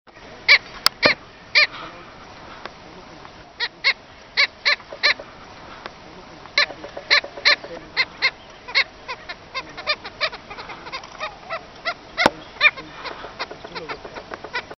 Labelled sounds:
Black Skimmer (Rynchops niger)
- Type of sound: call
- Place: Milán, Caquetá, Colombia
- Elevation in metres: 220
- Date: 2020-02-12 13:30